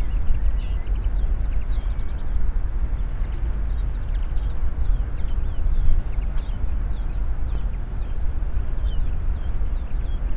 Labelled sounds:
Common Linnet (Linaria cannabina)
- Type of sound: flight call